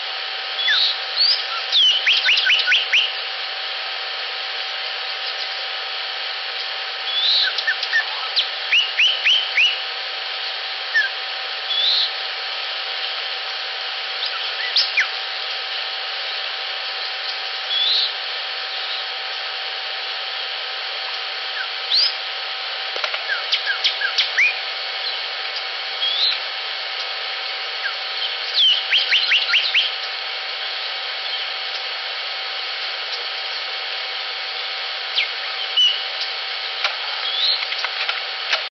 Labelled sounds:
Sinaloa Wren (Thryophilus sinaloa)
- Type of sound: song